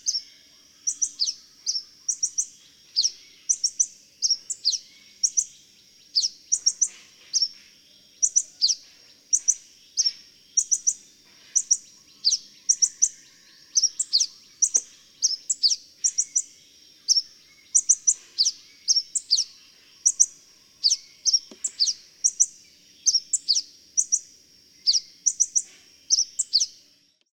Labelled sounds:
Van Hasselt's Sunbird (Leptocoma brasiliana)
- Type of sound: song